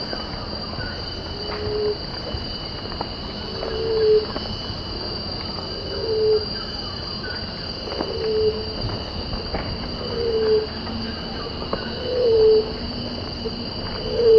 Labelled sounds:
Common Emerald Dove (Chalcophaps indica)
- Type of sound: song
- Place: Pulau Ubin, Singapore
- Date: 2021-04-11 08:50
- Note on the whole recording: Low pass filter at 2khz